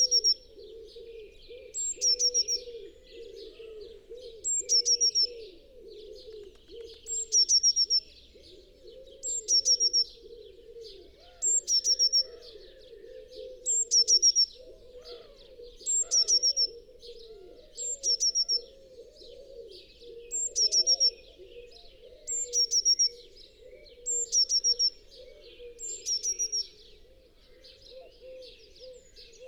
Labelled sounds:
Eurasian Blue Tit (Cyanistes caeruleus)
- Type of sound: call